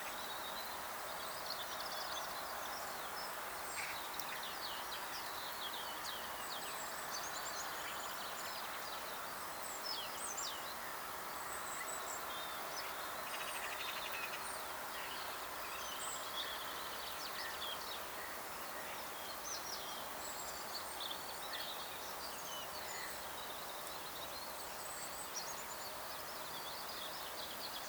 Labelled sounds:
Common Starling (Sturnus vulgaris)